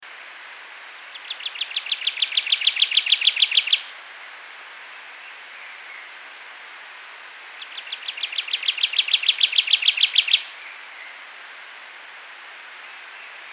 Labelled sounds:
Evergreen Forest Warbler (Bradypterus lopezi)
- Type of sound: song
- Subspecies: usambarae
- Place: Sikuni Camp area, Udzungwa Mts, Iringa Region, Tanzania
- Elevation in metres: 820
- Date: 2017-10-08 17:32